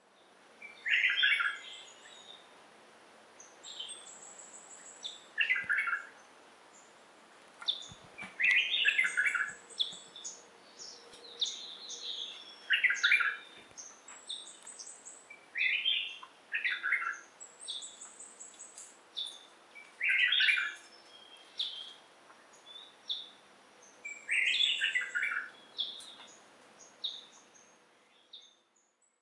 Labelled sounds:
Stripe-throated Bulbul (Pycnonotus finlaysoni)
- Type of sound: song
- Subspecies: eous
- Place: Phou Phanang (Tun Wealth), Vientiane Prefecture, Laos
- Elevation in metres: 180
- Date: 2021-02-08 08:00